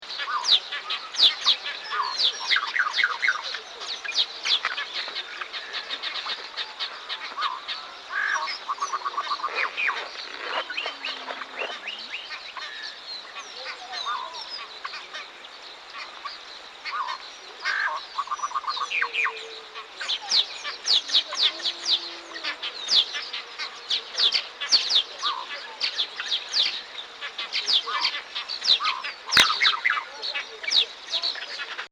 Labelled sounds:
Greater Swamp Warbler (Acrocephalus rufescens)
- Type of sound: song
- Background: Black-headed Weaver (P. melanocephalus)
- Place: Lake Bulera, Musanze, Rwanda
- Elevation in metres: 1780
- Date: 2010-03-20 12:30